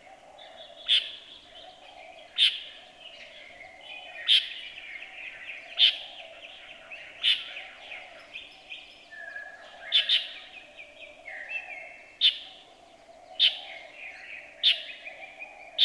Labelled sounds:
Light-vented Bulbul (Pycnonotus sinensis)